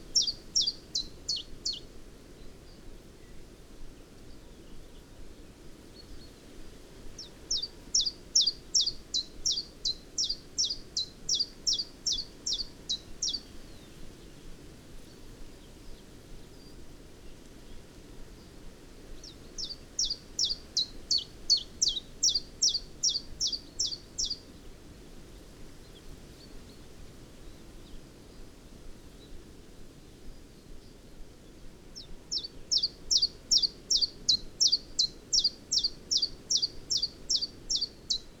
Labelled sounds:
Common Chiffchaff (Phylloscopus collybita)
- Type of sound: song